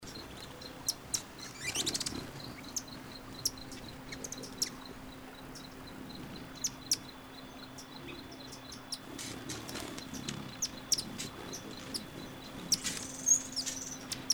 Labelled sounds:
Rivoli's Hummingbird (Eugenes fulgens)
- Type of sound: call
- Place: Portal, Arizona, United States
- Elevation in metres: 1400
- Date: 2010-06-13 19:32
- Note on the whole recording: background a little messy (could be cleaned up some, but I worry about losing the wingbeats), but a very good set of interactions especially near the start and end (at a feeder); a number of raspy, growling interactions, often followed by a little higher pitched type of interaction call; many regular calls; third recording of these (presumed) individuals on this date